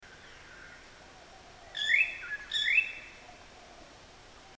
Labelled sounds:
Greater Racket-tailed Drongo (Dicrurus paradiseus)
- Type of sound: single note
- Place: Andong Bor Community Forest, Oddar Meanchey Province, Cambodia
- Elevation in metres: 65
- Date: 2010-11-08 08:00
- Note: subspecies is probably rangoonensis based on range